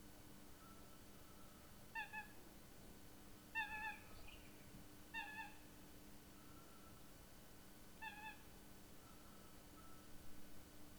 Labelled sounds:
Eurasian Coot (Fulica atra)
- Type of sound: nocturnal flight call
- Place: Cuenca Alta del Manzanares (near Soto del Real), Madrid, Comunidad de Madrid, Spain
- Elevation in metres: 950
- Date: 2020-06-03 03:30